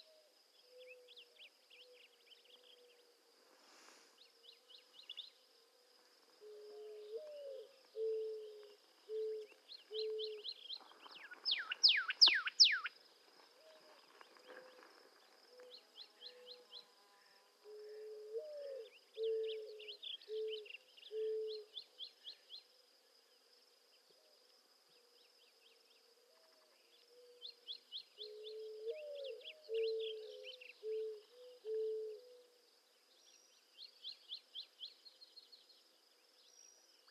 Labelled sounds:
Pyrrhuloxia (Cardinalis sinuatus)
- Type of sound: song